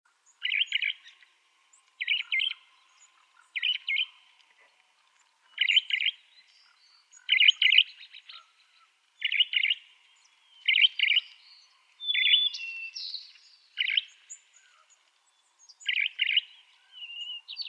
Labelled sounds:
Crissal Thrasher (Toxostoma crissale)
- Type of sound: call
- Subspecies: crissale
- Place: Rodeo, Hidalgo County, New Mexico, United States
- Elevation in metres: 1200
- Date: 2014-11-22 07:32